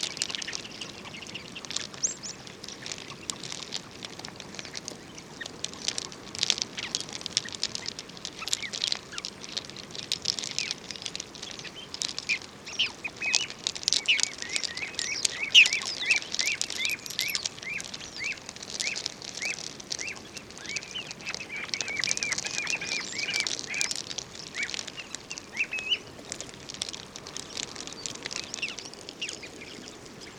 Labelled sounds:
Ruddy Turnstone (Arenaria interpres)